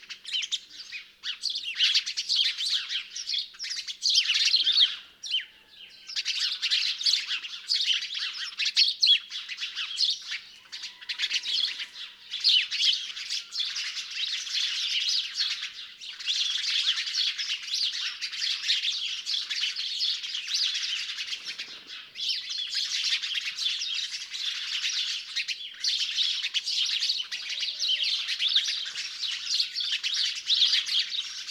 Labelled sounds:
House Sparrow (Passer domesticus)
- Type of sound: call
- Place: Moraleja de Mata Cabras, Avila Province, Spain
- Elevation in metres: 800
- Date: 2013-03-28 06:16
- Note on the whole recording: Call from a flock